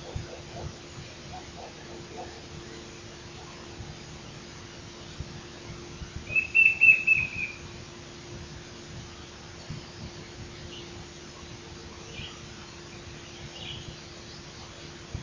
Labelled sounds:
Fringe-backed Fire-eye (Pyriglena atra)
- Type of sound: dawn song